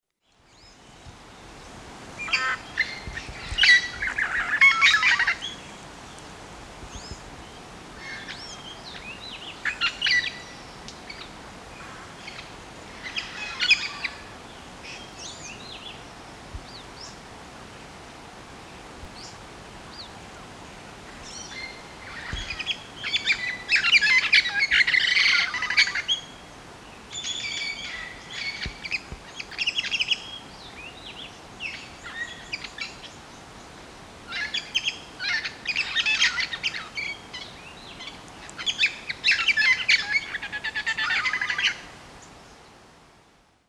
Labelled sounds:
Red-lored Amazon (Amazona autumnalis)
- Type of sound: call
- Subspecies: lilacina
- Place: Guayas: Pigio Forest, Cerro Blanco, Ecuador
- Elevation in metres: 150
- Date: 1998-11-07 06:40
- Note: Moore et al. 2013: Bird Sounds of Ecuador DVD Perched birds (with begging young?)